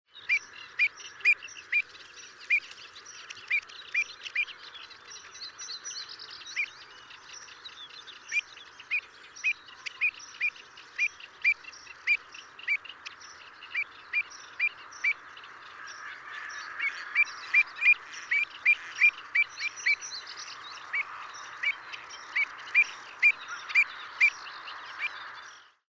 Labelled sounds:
Pied Avocet (Recurvirostra avosetta)
- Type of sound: call
- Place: Hengstdijk, Hulst, Zeeland, Netherlands
- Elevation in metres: 0
- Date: 2019-05-18 07:10